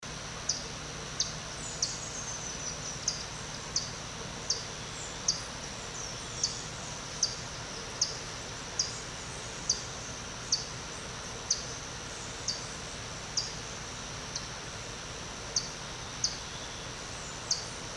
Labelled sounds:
Hooded Warbler (Setophaga citrina)
- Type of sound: call
- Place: Río Santiago Nature Resort, Masica, Atlántida, Honduras
- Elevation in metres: 160
- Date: 2015-10-21 14:30